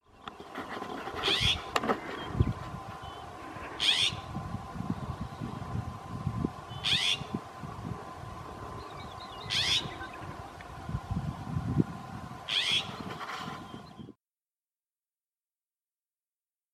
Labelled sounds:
California Scrub Jay (Aphelocoma californica)
- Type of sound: call
- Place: Lakeview, Lake County, Oregon, United States
- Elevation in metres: 1400
- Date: 2015-06-22 10:44
- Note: Five calls from a bird at an apparent nest site in a juniper on the slope of Abert Rim, east of Lake Abert. Lake County, Oregon